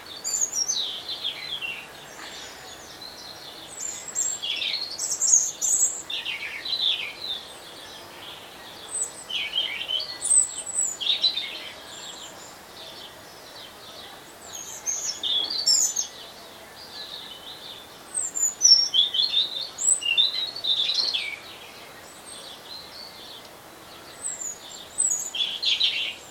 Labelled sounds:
European Robin (Erithacus rubecula)
- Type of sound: song